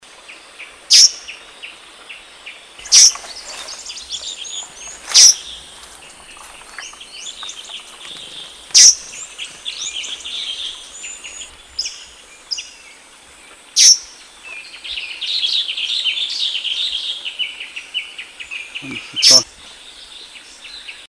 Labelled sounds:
Nelicourvi Weaver (Ploceus nelicourvi)
- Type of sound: call
- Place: Chez Arol, Masoala NP, Madagascar
- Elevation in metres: 200
- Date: 2013-12-06 09:00